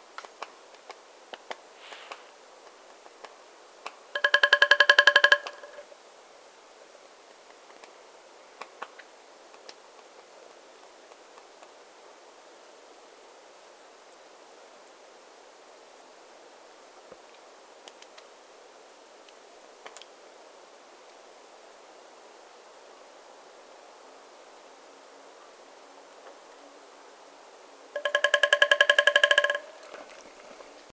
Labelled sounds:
American Three-toed Woodpecker (Picoides dorsalis)